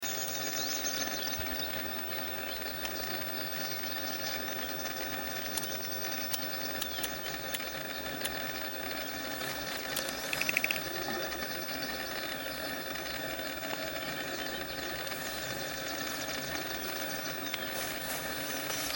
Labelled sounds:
Lesser Florican (Sypheotides indicus)
- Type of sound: call
- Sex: male
- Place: Shokli, Ajmer, Rajasthan, India
- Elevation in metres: 380
- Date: 2013-08-14 07:30